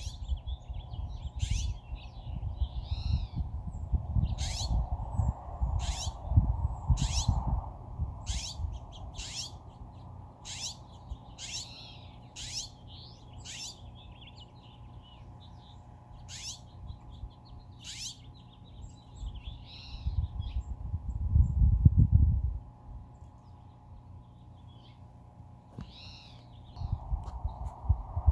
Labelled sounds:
Woodhouse's Scrub Jay (Aphelocoma woodhouseii)
- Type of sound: call